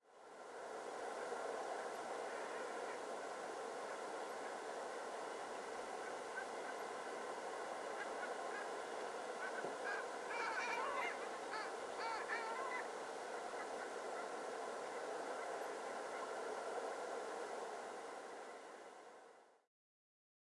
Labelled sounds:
Long-tailed Duck (Clangula hyemalis)
- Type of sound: nocturnal flight call
- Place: Landsort, Nynäshamn Municipality, Stockholms län, Sweden
- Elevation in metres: 10
- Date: 2021-04-22 00:30